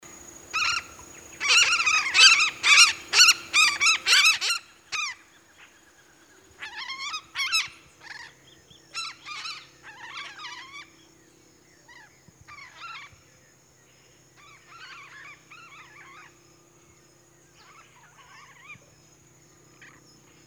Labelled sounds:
Red-bellied Macaw (Orthopsittaca manilatus)
- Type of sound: flight call
- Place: Estrada Perdida, Parque Nacional do Viruá, Caracaraí, Roraima, Brazil
- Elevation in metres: 50
- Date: 2011-01-17 07:00